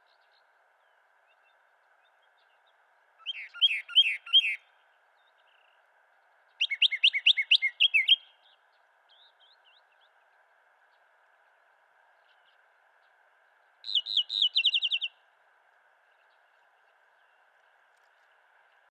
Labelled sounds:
Northern Mockingbird (Mimus polyglottos)